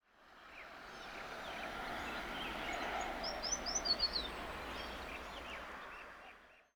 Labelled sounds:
Sulphur-breasted Warbler (Phylloscopus ricketti)
- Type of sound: song
- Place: Fengxian Wetlands, Shanghai, China
- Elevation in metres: 0
- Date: 2024-03-24 10:17